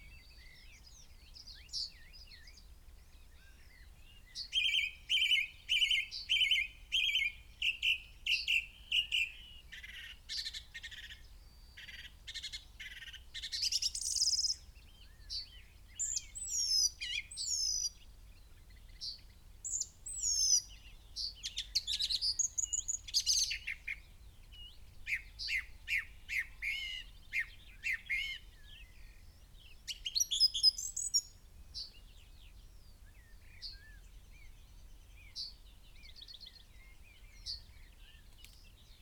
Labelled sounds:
Song Thrush (Turdus philomelos)
- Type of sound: song